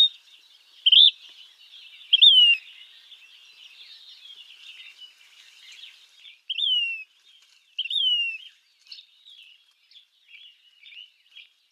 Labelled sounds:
Say's Phoebe (Sayornis saya)
- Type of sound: dawn song